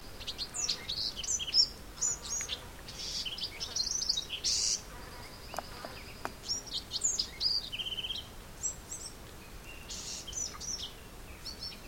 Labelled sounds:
Bewick's Wren (Thryomanes bewickii)
- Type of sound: call, song
- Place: Walker Ranch, Placerita Canyon State Park, Los Angeles County, California, United States
- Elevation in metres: 600
- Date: 2015-06-21 09:25
- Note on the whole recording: Recorded at a range of 3 meters in a deep moist canyon with California bay, bigleaf maple, bigcone Douglas-fir, canyon live oak, coast live oak, and California sycamore. The woodpecker was tapping softly in the background partway through the recording. The hummingbird buzzed my head during the recording. It may have been eating the bugs that were swarming around me. Equipment: Olympus LS-10 and a Sennheiser MKE-400 microphone. Modifications to the file: cropped